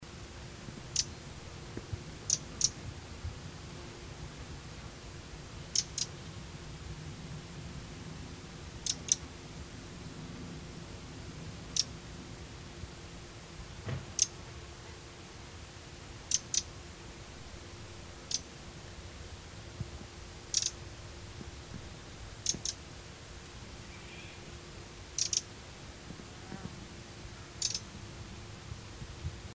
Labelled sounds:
Eurasian Wren (Troglodytes troglodytes)
- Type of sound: call
- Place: La Grande Bougreliére, Pays de la Loire, France
- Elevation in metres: 100
- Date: 2010-07-25 10:45